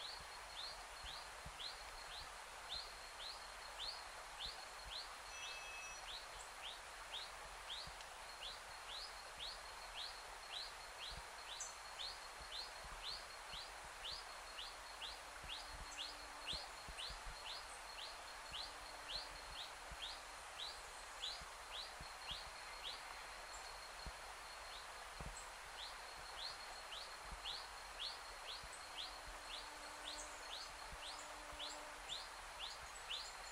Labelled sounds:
Sickle-winged Guan (Chamaepetes goudotii)
- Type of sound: alarm call